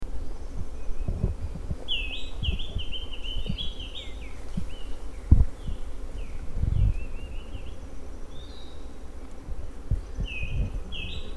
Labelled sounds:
Greenish Schiffornis (Schiffornis virescens)
- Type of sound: song
- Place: Forestal Belga (Cruce Caballero), San Pedro, Misiones, Argentina
- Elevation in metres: 420
- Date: 2019-10-19 10:00